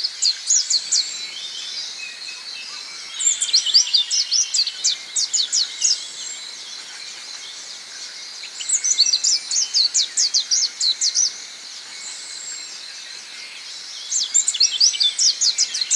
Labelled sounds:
Warbling White-eye (Zosterops japonicus)
- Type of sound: dawn song